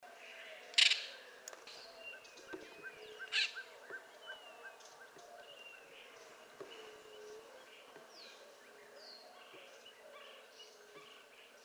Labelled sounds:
Streak-backed Oriole (Icterus pustulatus)
- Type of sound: call
- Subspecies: microstictus
- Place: Cañón Cieneguilla, Alamos, Sonora, MX, Mexico
- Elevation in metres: 400
- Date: 2018-05-14 05:57